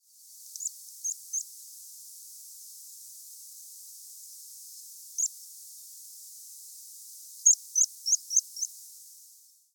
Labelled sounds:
Meadow Pipit (Anthus pratensis)
- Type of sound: flight call
- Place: Lège-Cap-Ferret, Gironde, Nouvelle-Aquitaine, France
- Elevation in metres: 10
- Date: 2020-10-14 14:00